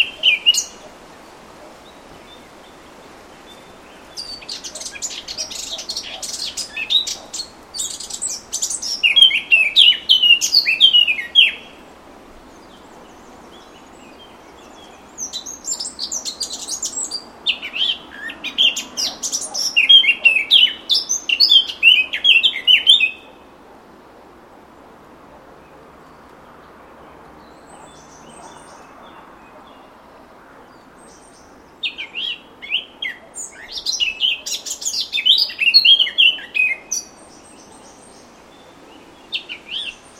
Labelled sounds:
Eurasian Blackcap (Sylvia atricapilla)
- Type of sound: song